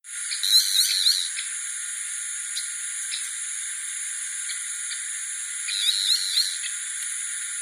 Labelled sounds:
Boat-billed Flycatcher (Megarynchus pitangua)
- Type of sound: call
- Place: Cristalino Jungle Lodge, MT, Brazil
- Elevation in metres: 260
- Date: 2017-08-16 17:30